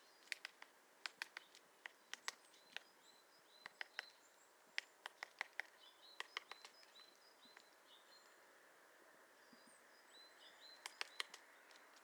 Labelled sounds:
Great Spotted Woodpecker (Dendrocopos major)
- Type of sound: pecking
- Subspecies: parroti
- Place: Quenza, Corse-du-Sud, Corse, France
- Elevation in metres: 1200
- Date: 2019-04-06 07:00